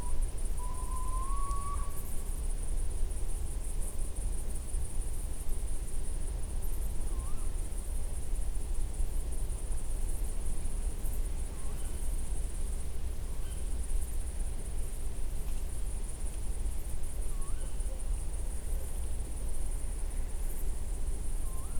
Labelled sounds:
Tawny Owl (Strix aluco)